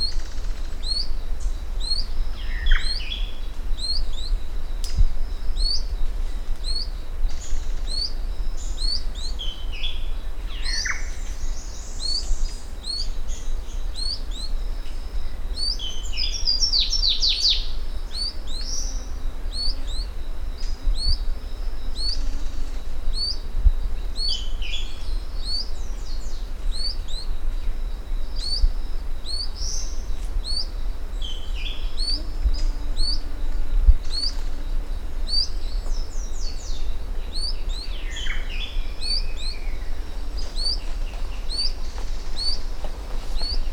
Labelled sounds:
Salvadori's Antwren (Myrmotherula minor)
- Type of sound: song